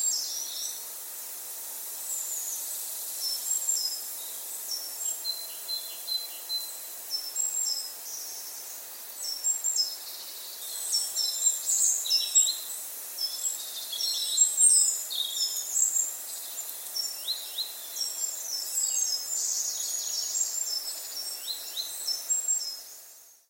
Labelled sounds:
Short-toed Treecreeper (Certhia brachydactyla)